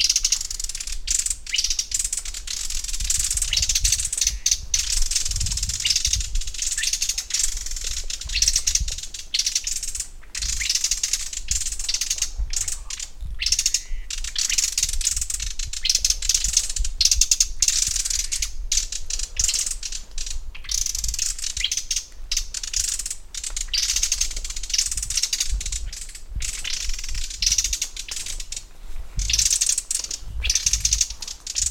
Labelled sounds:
Grey-breasted Wood Wren (Henicorhina leucophrys)